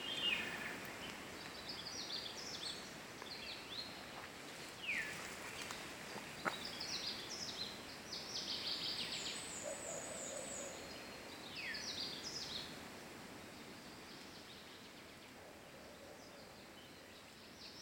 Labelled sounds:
Canada Warbler (Cardellina canadensis)
- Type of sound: song